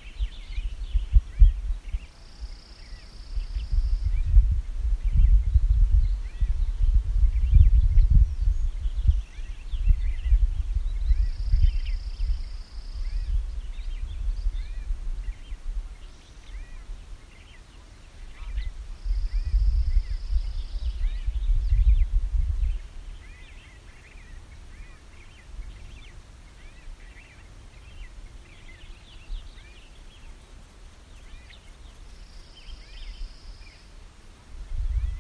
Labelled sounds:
Cassin's Finch (Haemorhous cassinii)
- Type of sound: song